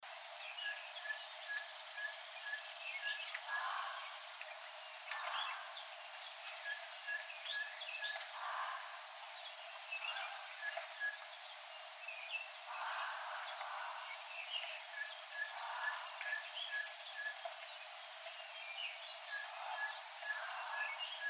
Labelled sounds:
Cape Batis (Batis capensis)
- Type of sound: call
- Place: Chelinda Camp, Nyika National Park, Malawi
- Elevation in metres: 2300
- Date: 2017-12-01 05:30